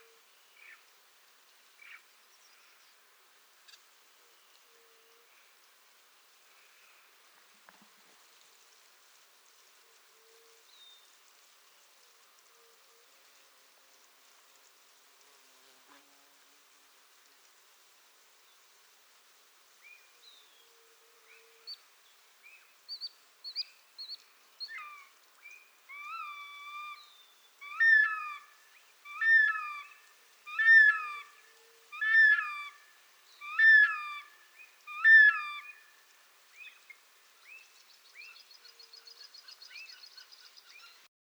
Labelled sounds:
Grey Hawk (Buteo plagiatus)
- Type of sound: song